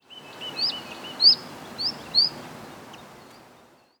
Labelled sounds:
Common Chiffchaff (Phylloscopus collybita)
- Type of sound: call
- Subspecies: collybita
- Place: Lavigerie, Cantal, Auvergne-Rhône-Alpes, France
- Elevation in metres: 1300
- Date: 2017-05-24 08:45